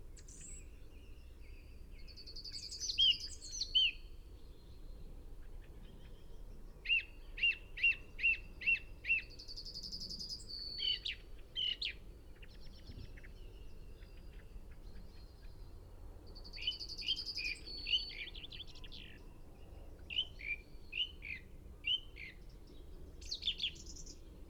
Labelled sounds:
Song Thrush (Turdus philomelos)
- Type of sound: song